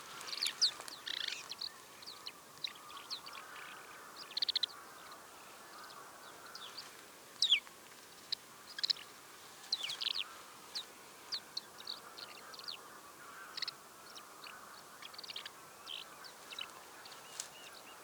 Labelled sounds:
Lapland Longspur (Calcarius lapponicus)
- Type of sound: call, flight call
- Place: Goedereede, Goeree-Overflakkee, South Holland, Netherlands
- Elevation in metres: 0
- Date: 2020-12-08 10:18